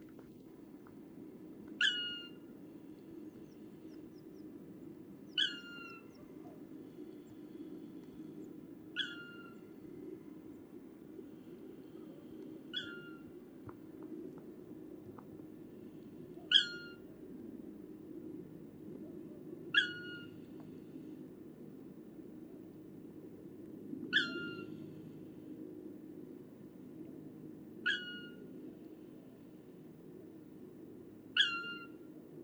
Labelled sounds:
Black Woodpecker (Dryocopus martius)
- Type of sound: call